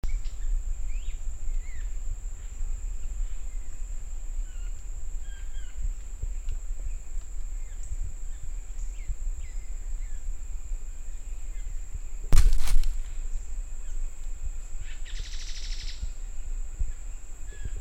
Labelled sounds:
Cinereous Antshrike (Thamnomanes caesius)
- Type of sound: alarm call
- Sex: male
- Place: Itaituba, Para, Brazil
- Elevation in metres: 180
- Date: 2011-12-03 10:00